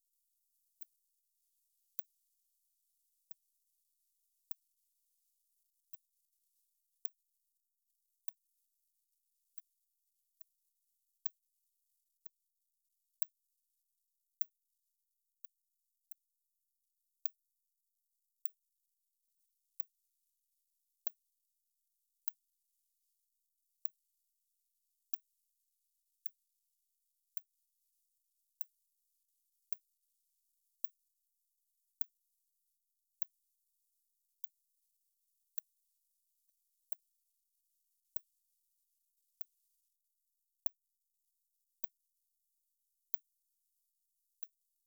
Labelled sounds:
Long-tailed Speckled Bush-cricket (Leptophyes laticauda)
- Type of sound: calling song
- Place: Arrondissement de Nice (near Saint-Martin-Vésubie), Alpes-Maritimes, Provence-Alpes-Côte d'Azur, France
- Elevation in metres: 1100
- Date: 2022-08-26 17:30